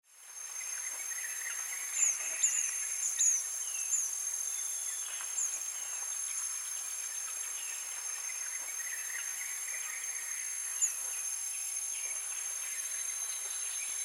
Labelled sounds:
Black-crowned Waxbill (Estrilda nonnula)
- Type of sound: call
- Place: Ruhija, Bwindi Impenetrable Forest, Kisoro, Western Region, Uganda
- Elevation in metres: 2400
- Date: 2015-02-26 14:52
- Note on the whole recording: Two or three individuals calling from dense grass. Habitat: primary montane forest, secondary growth forest